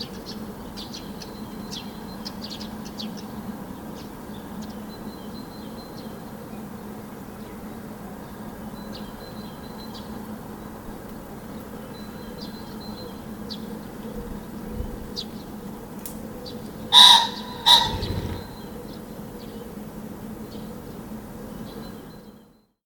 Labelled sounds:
Common Pheasant (Phasianus colchicus)
- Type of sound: song